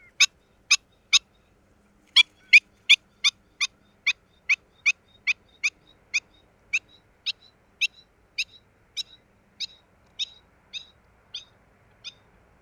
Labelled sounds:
Black-winged Stilt (Himantopus himantopus)